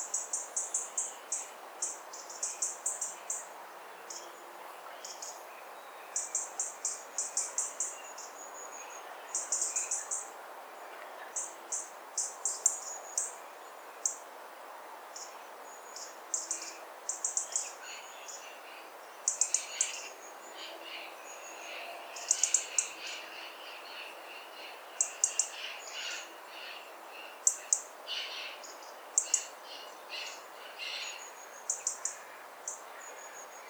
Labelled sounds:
European Robin (Erithacus rubecula)
- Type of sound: call